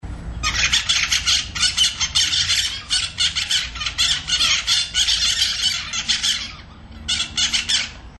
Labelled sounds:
White-eyed Parakeet (Psittacara leucophthalmus)
- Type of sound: Song
- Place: Sorocaba, São Paulo, Brazil
- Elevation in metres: 569
- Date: 2008-05-15 17:00